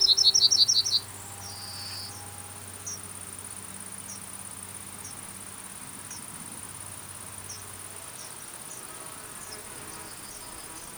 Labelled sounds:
Yellowhammer (Emberiza citrinella)